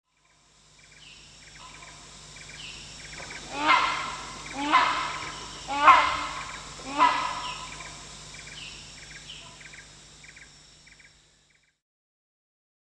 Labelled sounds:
Rhinoceros Hornbill (Buceros rhinoceros)
- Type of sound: call
- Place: Danum Valley, Sabah, Borneo, Malaysia
- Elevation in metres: 240